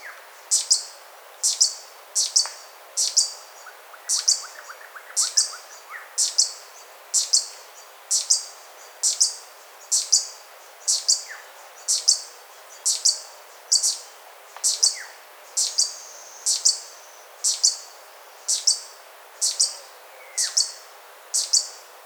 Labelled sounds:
Lesser Violetear (Colibri cyanotus)
- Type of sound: song
- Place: Cabanas San Isidro, Cosanga Valley, Ecuador
- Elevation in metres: 2000
- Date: 2017-10-09 16:00